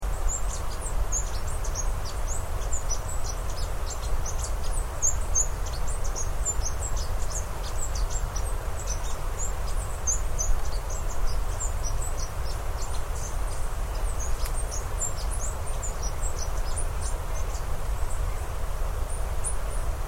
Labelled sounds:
Plushcap (Catamblyrhynchus diadema)
- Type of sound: song
- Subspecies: diadema
- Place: La Libertad, Cañar, Ecuador
- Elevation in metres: 3000
- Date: 2002-08-10 18:00